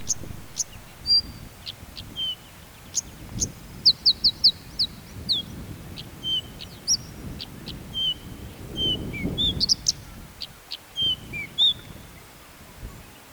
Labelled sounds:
Horsfield's Bush Lark (Mirafra javanica)
- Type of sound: flight call, imitation, song
- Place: Assalaino, Lautem, East Timor
- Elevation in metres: 480
- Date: 2013-04-15 16:30
- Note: Over karst grassland